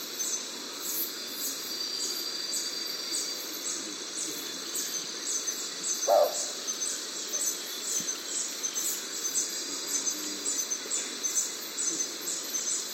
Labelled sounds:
Moluccan Scops Owl (Otus magicus)
- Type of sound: call